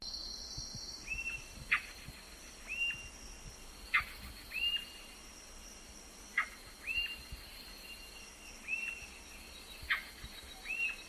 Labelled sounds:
Bluish-fronted Jacamar (Galbula cyanescens)
- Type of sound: call
- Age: adult
- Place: Camp Site Sepriato2, Cusco, coordinates-11.49, -72.47, Peru
- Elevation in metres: 400
- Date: 2007-07-19 15:00
- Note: Calls (short whistles) of a jacamar found in Guadua sarcocarpa bamboo. Identified by Dan Lane